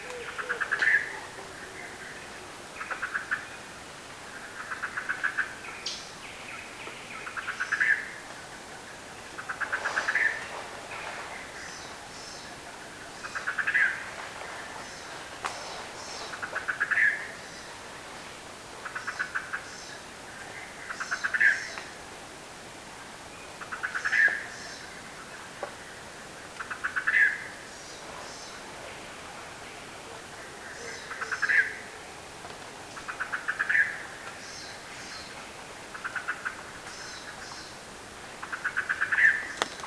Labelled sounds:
Little Greenbul (Eurillas virens)
- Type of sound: call
- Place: Suni camp, Chita Forest, southern Udzungwa Scarp, Tanzania
- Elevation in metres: 1502
- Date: 2019-07-14 07:29